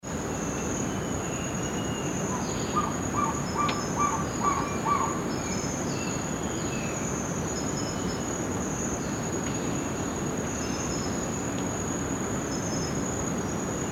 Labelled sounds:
Choco Trogon (Trogon comptus)
- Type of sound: song
- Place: Pichincha: Río Guaycuyacu, Ecuador
- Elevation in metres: 515
- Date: 2004-02-23 08:45